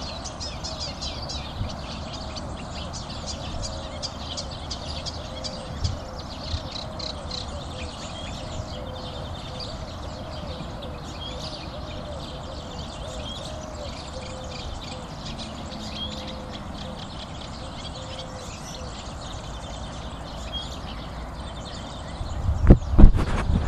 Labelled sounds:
African Reed Warbler (Acrocephalus baeticatus)
- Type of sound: song